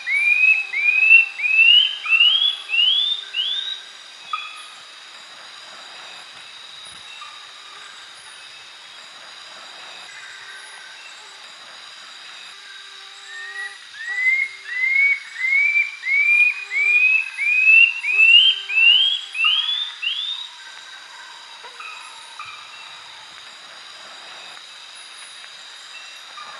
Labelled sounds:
Common Scale-backed Antbird (Willisornis poecilinotus)